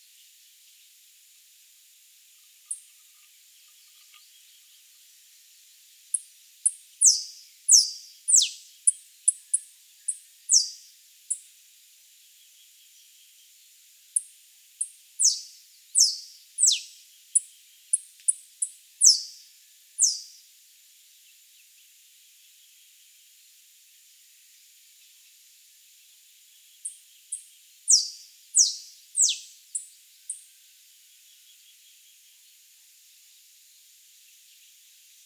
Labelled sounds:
Rusty-crowned Ground Sparrow (Melozone kieneri)
- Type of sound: call